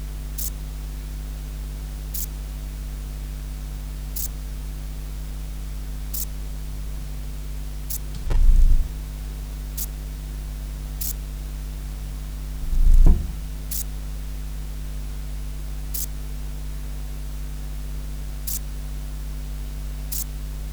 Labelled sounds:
Maquis Bush-cricket (Rhacocleis silvestrii)
- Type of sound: calling song
- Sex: male
- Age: adult
- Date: 2005-10-12
- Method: studio recording
- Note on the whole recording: original filename: PTSI0509.wav, Vibrationen? in großem Käfig 20x30x20 cm; Text s. Protokoll